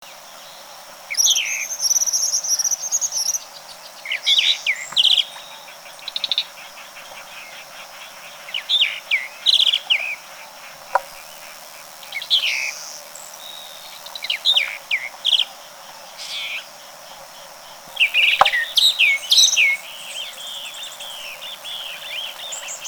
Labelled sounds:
Tropical Mockingbird (Mimus gilvus)
- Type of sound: song
- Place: Caravelas, Bahia, Brazil
- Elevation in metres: 30
- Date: 2017-04-23 07:00
- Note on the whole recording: FCF2073 - Fonoteca Casa da Floresta